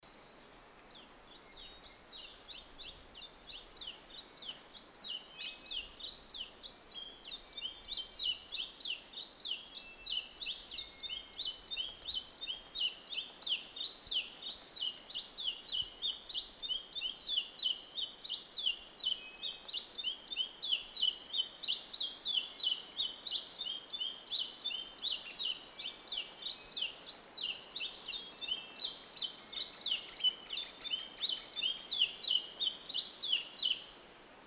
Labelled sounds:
Mountain Thrush (Turdus plebejus)
- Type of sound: song
- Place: Cerro Colorado, Comarca Ngobe-Bugle (formerly Chiriqui province), Panama
- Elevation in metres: 1600
- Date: 2011-04-28